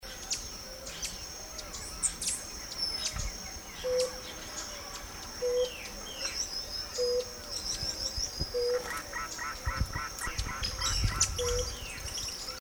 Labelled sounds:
Blue Ground Dove (Claravis pretiosa)
- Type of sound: song
- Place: Puerto Lopez, Meta, Colombia
- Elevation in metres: 170
- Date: 2013-03-05 08:30